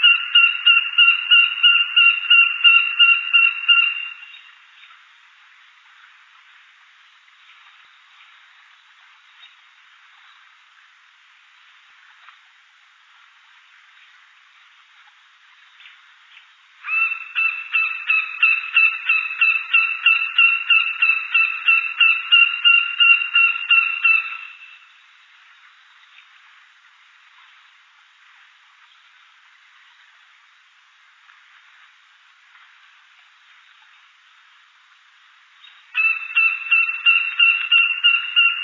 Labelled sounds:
Northern Goshawk (Accipiter gentilis)
- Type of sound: alarm call